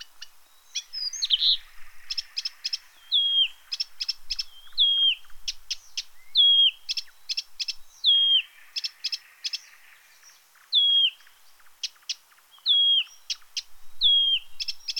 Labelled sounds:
Blyth's Reed Warbler (Acrocephalus dumetorum)